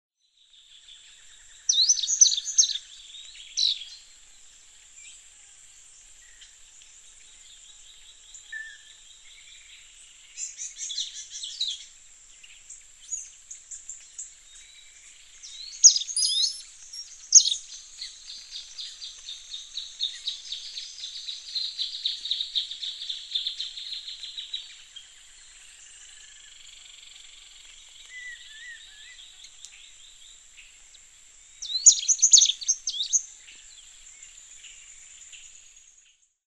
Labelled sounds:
Forest Elaenia (Myiopagis gaimardii)
- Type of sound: call
- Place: Canoabo area, Carabobo, Venezuela
- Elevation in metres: 200
- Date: 1997-12-23 09:30
- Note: ID certainty 100%. (Archiv. tape 63 side B track 32 seq. A)